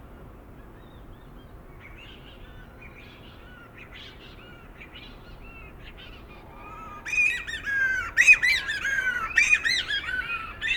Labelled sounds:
Boyd's Shearwater (Puffinus boydi)